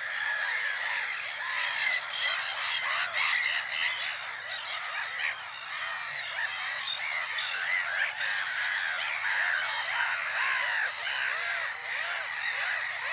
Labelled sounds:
Black-headed Gull (Chroicocephalus ridibundus)